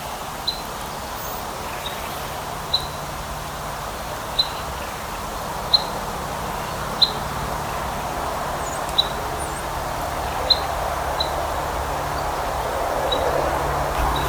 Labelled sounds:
Hammond's Flycatcher (Empidonax hammondii)
- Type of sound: call
- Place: Hassayampa River Preserve, Maricopa County, Arizona, United States
- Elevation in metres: 600
- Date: 2017-10-07 10:00